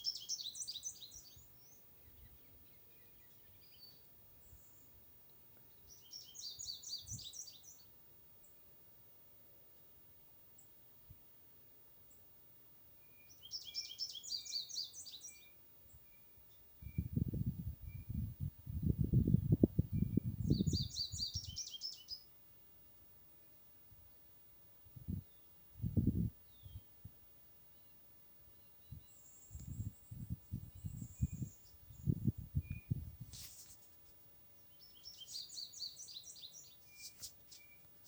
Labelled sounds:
American Goldfinch (Spinus tristis)
- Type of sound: song